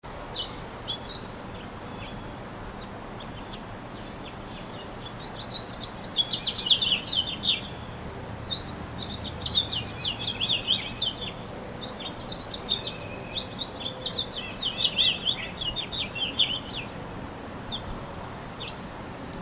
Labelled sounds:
House Finch (Haemorhous mexicanus)
- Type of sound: song
- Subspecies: frontalis
- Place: Knoxville, Tennessee, United States
- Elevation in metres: 150
- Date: 2011-01-26